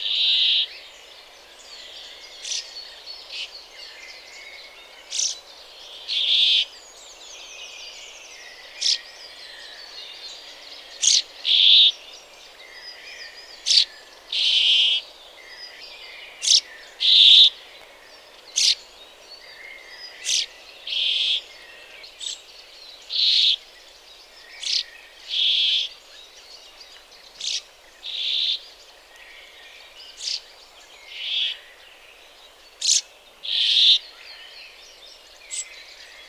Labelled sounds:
Brambling (Fringilla montifringilla)
- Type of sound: song